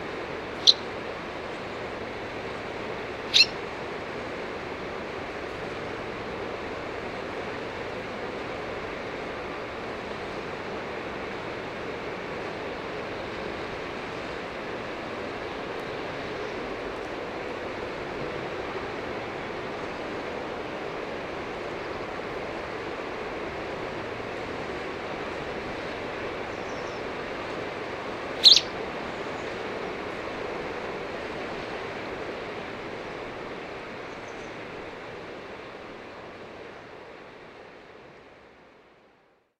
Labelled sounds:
Eurasian Crag Martin (Ptyonoprogne rupestris)
- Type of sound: call